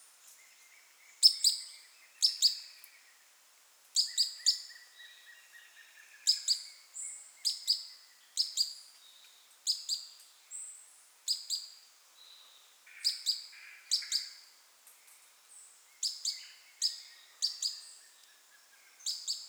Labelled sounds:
Scaled Antbird (Drymophila squamata)
- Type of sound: call
- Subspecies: squamata
- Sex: female, male
- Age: adult
- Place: Tijuca National Park, Rio de Janeiro, RJ, Brazil
- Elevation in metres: 600
- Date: 2023-07-23